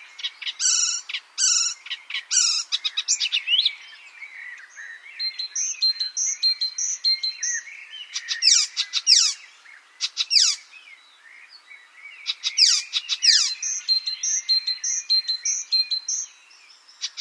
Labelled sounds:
Icterine Warbler (Hippolais icterina)
- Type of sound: song